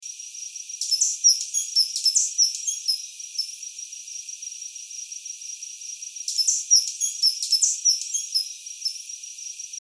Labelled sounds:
Golden-tailed Sapphire (Chrysuronia oenone)
- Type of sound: song
- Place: Florencia, Caquetá, Colombia
- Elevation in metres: 1400
- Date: 2020-02-02 16:30